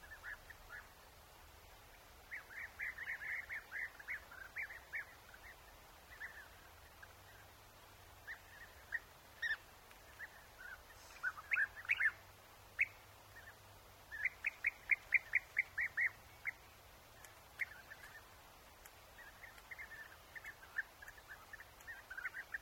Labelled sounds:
European Bee-eater (Merops apiaster)